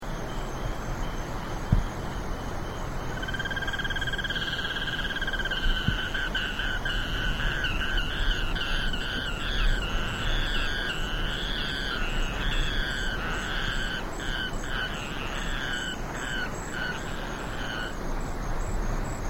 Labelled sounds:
Ocellated Crake (Micropygia schomburgkii)
- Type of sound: duet, song
- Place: Pampa de San Lorenzo, Riberalta, Beni, Bolivia
- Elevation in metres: 140
- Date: 1994-04-07 10:30
- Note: After a surazo with much rain. Still quite windy. Cloudy and cool weather